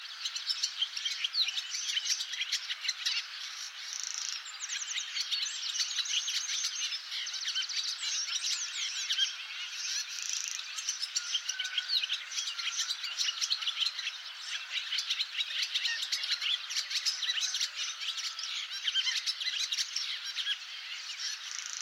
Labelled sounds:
Barn Swallow (Hirundo rustica)
- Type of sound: flight call, song
- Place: Gerani, Chania, Crete, Greece
- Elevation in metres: 0
- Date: 2013-05-05 06:30